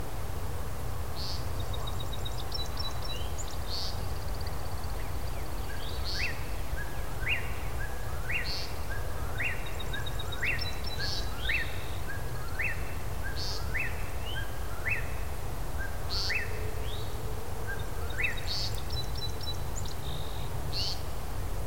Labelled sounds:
Eastern Whip-poor-will (Antrostomus vociferus)
- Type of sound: song
- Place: McMaster Conservation Corridor (near Hamilton), Hamilton Division, Ontario, Canada
- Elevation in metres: 110
- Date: 2019-04-24 05:30